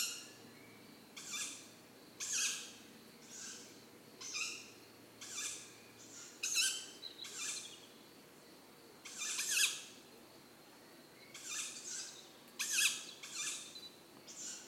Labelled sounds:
Tawny Owl (Strix aluco)
- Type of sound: begging call